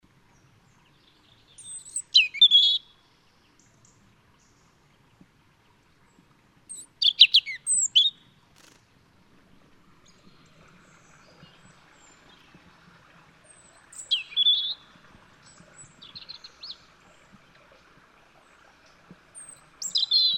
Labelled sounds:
European Robin (Erithacus rubecula)
- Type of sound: song
- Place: Margalef, El Priorat, Catalunya, Spain
- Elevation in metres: 600
- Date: 2018-11-03 09:00